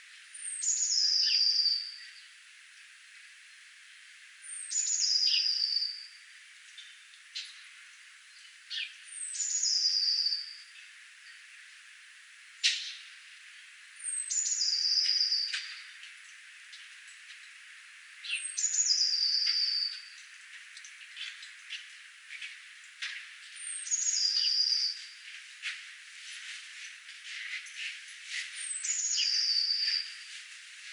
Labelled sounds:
Eurasian Blue Tit (Cyanistes caeruleus)
- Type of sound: song